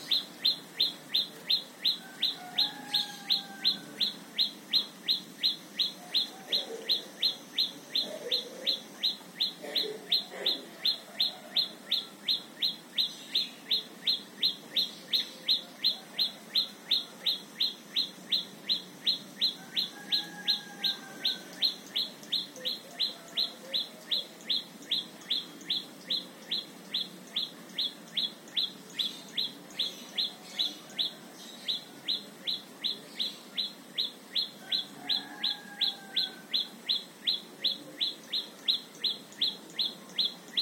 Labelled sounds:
Common Tailorbird (Orthotomus sutorius)
- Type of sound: alarm call